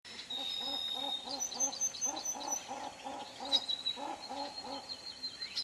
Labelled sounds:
Rufescent Tiger Heron (Tigrisoma lineatum)
- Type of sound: alarm call
- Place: Ruta 8, cerca del Rio Cebollatí, Uruguay
- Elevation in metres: 00
- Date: 2008-11-02 9:30